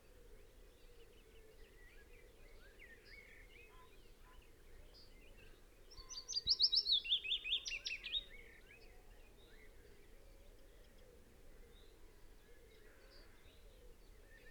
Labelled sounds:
Willow Warbler (Phylloscopus trochilus)
- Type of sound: song